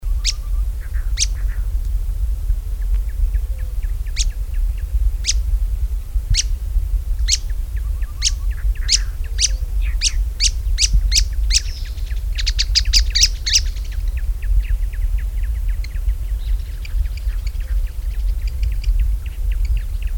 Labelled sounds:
Necklaced Spinetail (Synallaxis stictothorax)
- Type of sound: call
- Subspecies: stictothorax
- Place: Guayas: 3 km E Pacoa Beach, Ecuador
- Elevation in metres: 10
- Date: 2003-12-01 06:45